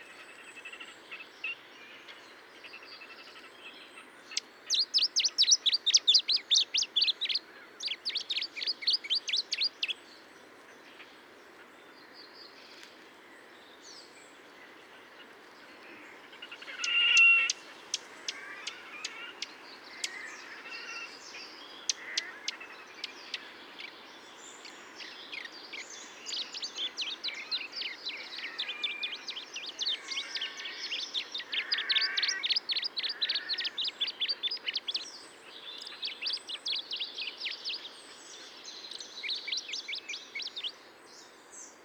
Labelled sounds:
Dusky Warbler (Phylloscopus fuscatus)